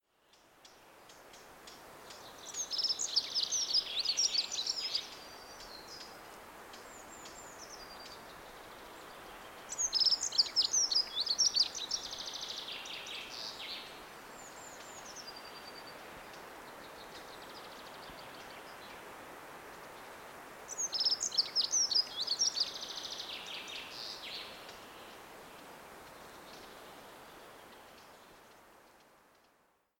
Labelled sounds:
Dunnock (Prunella modularis)
- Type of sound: song
- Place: Naturpark Stromberg-Heuchelberg, Baden-Württemberg, Germany
- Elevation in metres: 260
- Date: 2016-04-24